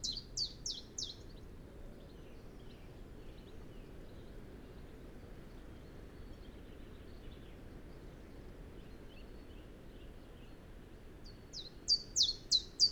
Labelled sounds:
Common Chiffchaff (Phylloscopus collybita)
- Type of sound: song